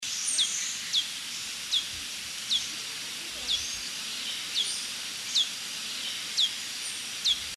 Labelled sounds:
Ruby-topaz Hummingbird (Chrysolampis mosquitus)
- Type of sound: song
- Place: Serra do Ouro, Estação Ecológica de Murici, Murici, Alagoas, Brazil
- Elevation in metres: 480
- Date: 2002-10-06 6:26
- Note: DCB 423-9a